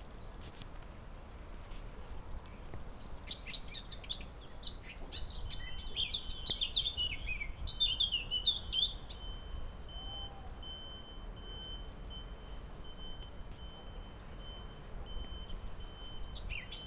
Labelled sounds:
Eurasian Blackcap (Sylvia atricapilla)
- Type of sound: song